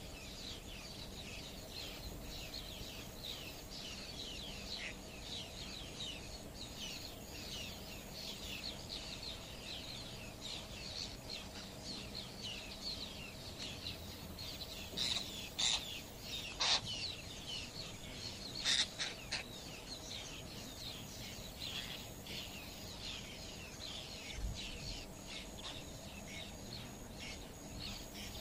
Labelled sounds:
Whiskered Tern (Chlidonias hybrida)